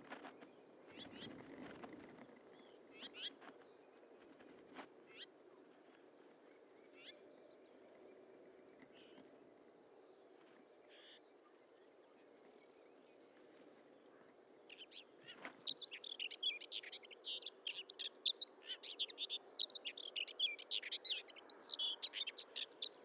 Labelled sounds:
Common Whitethroat (Curruca communis)